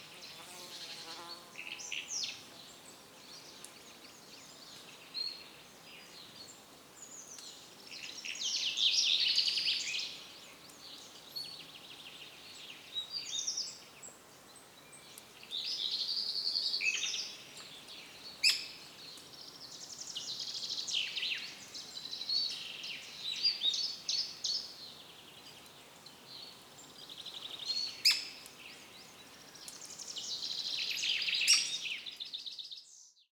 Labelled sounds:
Great Spotted Woodpecker (Dendrocopos major)
- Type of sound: call